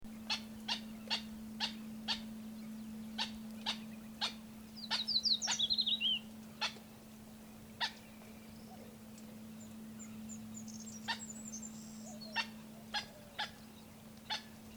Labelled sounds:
Ridgway's Rail (Rallus obsoletus)
- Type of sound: call
- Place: Estero Santa Cruz, Sonora, Mexico
- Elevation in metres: 0
- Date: 2014-05-20 06:00
- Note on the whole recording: Natural vocalization at dawn